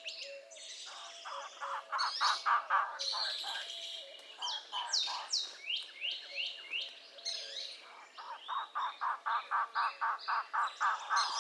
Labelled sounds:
Elegant Trogon (Trogon elegans)